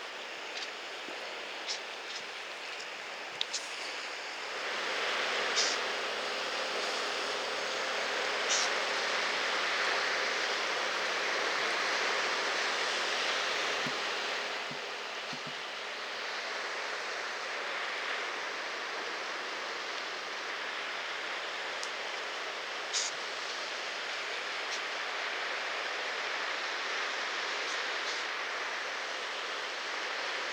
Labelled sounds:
Eurasian Reed Warbler (Acrocephalus scirpaceus)